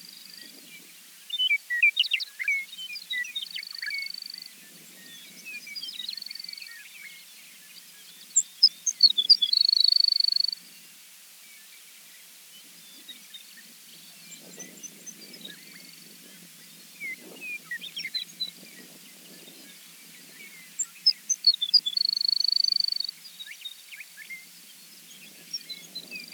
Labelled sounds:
Baird's Sparrow (Centronyx bairdii)
- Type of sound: song